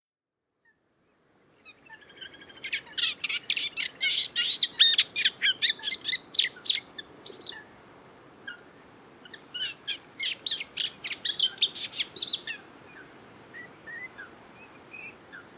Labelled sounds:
Moustached Warbler (Acrocephalus melanopogon)
- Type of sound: song
- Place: Alt Empordà (near Castelló d'Empúries), Girona, Catalunya, Spain
- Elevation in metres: 0
- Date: 2020-02-09 12:30